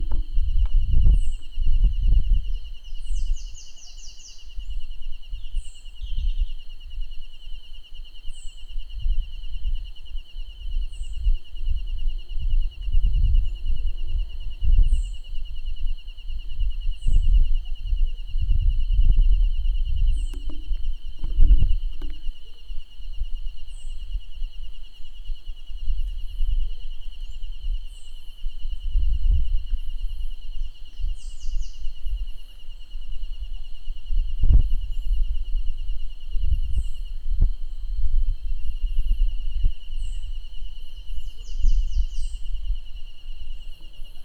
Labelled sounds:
Slate-throated Whitestart (Myioborus miniatus)
- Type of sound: song
- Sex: male
- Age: adult
- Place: Andes, Heliconia, Antioquia, Colombia
- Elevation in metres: 1900
- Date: 2017-07-03 07:00
- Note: Male seen and heard on forest interior of andean pre montane forest, from understory. Common in the place. I a amplify the cut. Different individual as XC549845